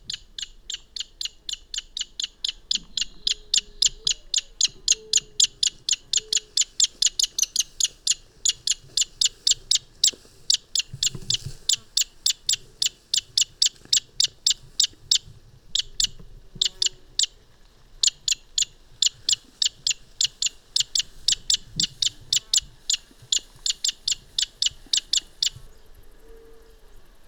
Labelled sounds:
Lewis's Woodpecker (Melanerpes lewis)
- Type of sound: alarm call
- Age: adult
- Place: Toyn Creek, Ruby Mountains, Elko County, Nevada, United States
- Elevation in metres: 2200
- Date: 2021-07-18 10:00
- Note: Recording is normalized. Alarm calls by two adults defending a nest cavity in an aspen tree. Small aspen stand above a spring and meadow